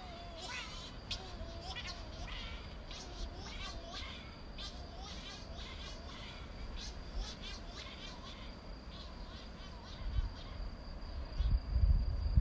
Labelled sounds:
Cory's Shearwater (Calonectris borealis)
- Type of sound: song